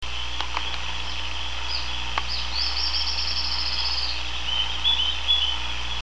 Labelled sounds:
Grey Elaenia (Myiopagis caniceps)
- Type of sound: song
- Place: Mata de Aldeia, Camaragibe, Pernambuco, Brazil
- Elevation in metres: 80
- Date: 2006-07-30 8:32